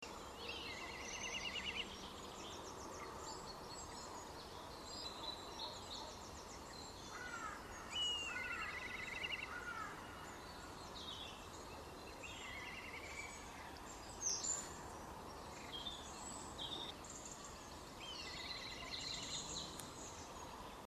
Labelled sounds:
Black Kite (Milvus migrans)
- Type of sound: flight call
- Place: Margem do Rio Minho, Vila Nova de Cerveira, Viana do Castelo, Portugal
- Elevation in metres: 20
- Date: 2018-06-23 06:32